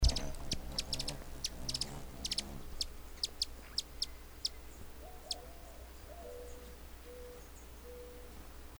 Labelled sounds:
Lucifer Sheartail (Calothorax lucifer)
- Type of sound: call, wing buzz
- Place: Portal, Arizona, United States
- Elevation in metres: 1400
- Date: 2013-04-19 16:42